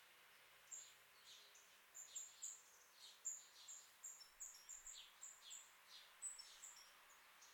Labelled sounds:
Long-tailed Tit (Aegithalos caudatus)
- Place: Kreisfreie Stadt Erlangen (near Erlangen), Mittelfranken, Bayern, Germany
- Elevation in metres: 300
- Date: 2021-08-28 07:00